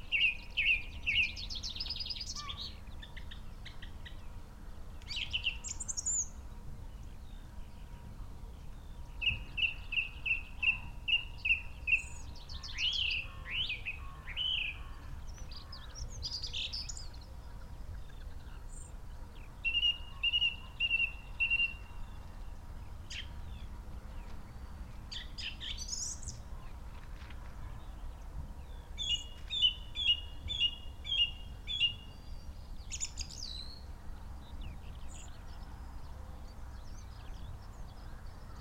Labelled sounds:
Common Chaffinch (Fringilla coelebs)